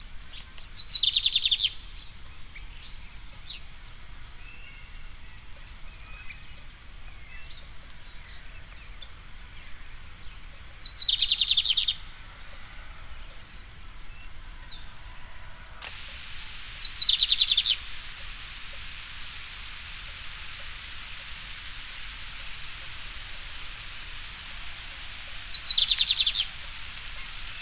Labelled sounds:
Lined Seedeater (Sporophila lineola)
- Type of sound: song
- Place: Salgueiro area, Pernambuco, Brazil
- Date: 2004-01-28 14:00
- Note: ID certainty 100%. (Archiv. tape 303 side B track 16 seq. B)